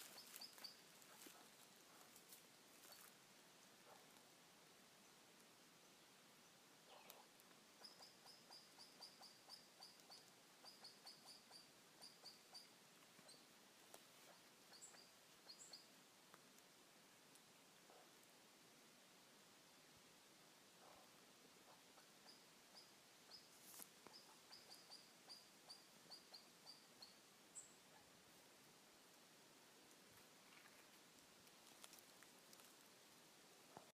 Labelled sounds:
Ruffed Grouse (Bonasa umbellus)
- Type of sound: call